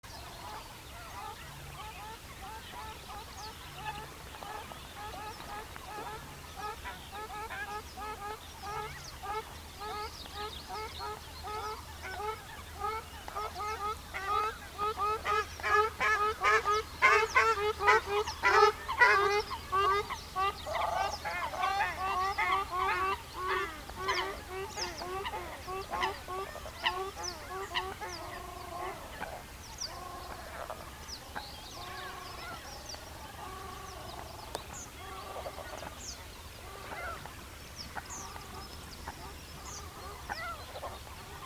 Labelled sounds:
Ruddy Shelduck (Tadorna ferruginea)
- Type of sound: flight call, song
- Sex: female, male
- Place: Priyutnoye, Priyutnenskiy rayon, Respublika Kalmykiya, Russian Federation
- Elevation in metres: 20
- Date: 2017-04-14 06:00